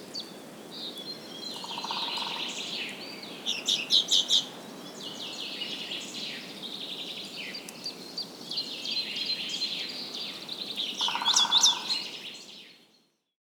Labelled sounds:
Great Spotted Woodpecker (Dendrocopos major)
- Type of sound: drumming